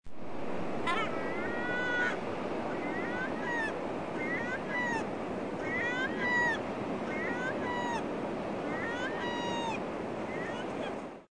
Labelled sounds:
Yellow-legged Gull (Larus michahellis)
- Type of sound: call
- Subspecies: atlantis
- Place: Montaña Clara, Lanzarote, Las Palmas, Canary Islands, Spain
- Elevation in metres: 200
- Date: 2019-12-03 21:00